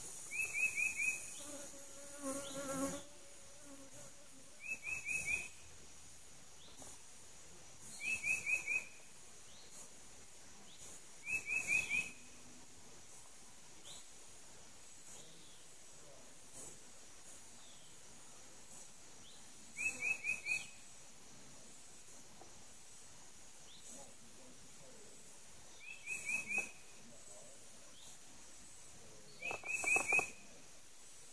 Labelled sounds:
Yellow-browed Shrike-Vireo (Vireolanius eximius)
- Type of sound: song
- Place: San Francisco, Antioquia (Reserva Río Claro), Colombia
- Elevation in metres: 320
- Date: 2014-09-17 11:30
- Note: Bird was calling from high in a Legume tree. Did not answered to playback